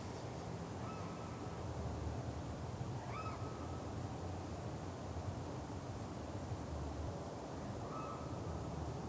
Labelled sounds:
Little Owl (Athene noctua)
- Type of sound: call
- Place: Arnhem, Arnhem, Gelderland, Netherlands
- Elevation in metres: 10
- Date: 2015-10-31 01:45